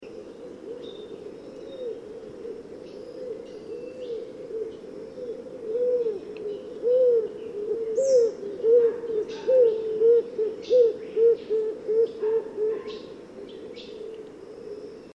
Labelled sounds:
Red-bellied Fruit Dove (Ptilinopus greyi)
- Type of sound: song
- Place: Lifou, New Caledonia, France
- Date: 2009-06-28